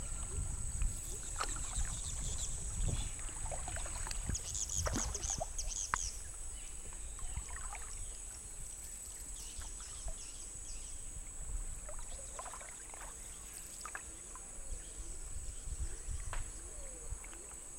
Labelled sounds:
Uniform Swiftlet (Aerodramus vanikorensis)
- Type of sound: flight call
- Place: Kali Muyu river, Boven Digoel, Papua, Indonesia
- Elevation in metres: 50
- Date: 2012-10-08 16:47
- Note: Small groups of dark Swiftlets flying low over the river occasionally. These are most probably Uniform Swiftlets but little is know about the vocalisations of other Swiftlets that may possible occur. Comments/suggestions wellcome